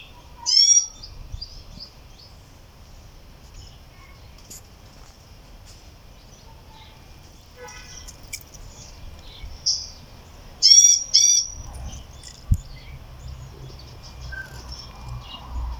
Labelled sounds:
Grey-backed Camaroptera (Camaroptera brevicaudata)
- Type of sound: call
- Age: adult
- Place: Gwarinpa Estate, Abuja, Federal Capital Territory, Nigeria
- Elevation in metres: 460
- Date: 2020-12-11 01:30